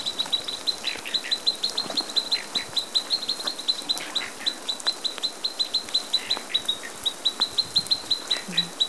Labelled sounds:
Collared Bush Robin (Tarsiger johnstoniae)
- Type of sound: call
- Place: Heping District, Miaoli County, Taichung City, Taiwan
- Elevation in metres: 2600
- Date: 2018-07-01 03:30
- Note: 錄製地點在往雪山神木的步道路上,聲音來自樹林中下層,連續的啾啾聲,中間還有嘎嘎的粗嗓音,不知道這2種聲音是不是同一種鳥?